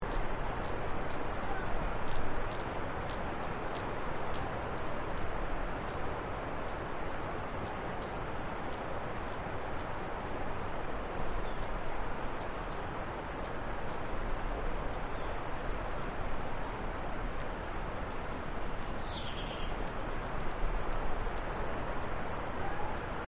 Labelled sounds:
Violet-headed Hummingbird (Klais guimeti)
- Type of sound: call
- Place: Cabanas Copalinga, Zamora, Zamora-Chinchipe, Ecuador
- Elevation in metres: 1000
- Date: 2011-05-02 16:17
- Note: On lodge grounds, foraging near verbena garden